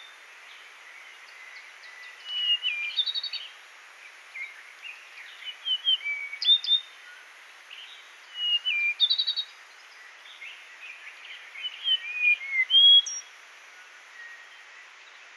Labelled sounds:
Brown Scrub Robin (Cercotrichas signata)
- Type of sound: song